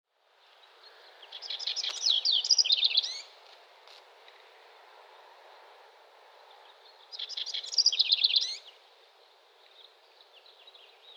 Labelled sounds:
House Wren (Troglodytes aedon)
- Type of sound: song
- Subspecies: parkmanii
- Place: Saanichton, British Columbia, Canada
- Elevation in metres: 60
- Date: 2019-05-05 12:00